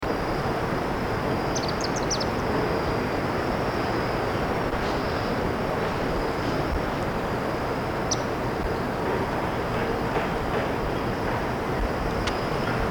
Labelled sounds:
Sooty Swift (Cypseloides fumigatus)
- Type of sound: call
- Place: Rio de Janeiro; Itatiaia National Park, Brazil
- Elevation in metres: 250
- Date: 1997-12-26
- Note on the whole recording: Previously published on AVoCet as AV8524. Certainty: 100%. ID determined by: not specifically indicated; recordist normally sees birds recorded and indicates if any question; similar to XC 41945. GPS: GeoHack